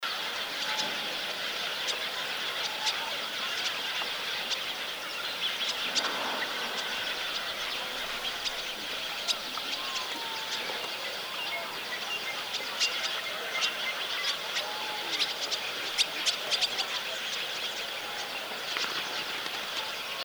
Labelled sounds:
Wire-tailed Swallow (Hirundo smithii)
- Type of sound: call
- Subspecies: filifera
- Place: Siyana, Jalore, Rajasthan, India
- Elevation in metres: 180
- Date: 2015-01-15 18:14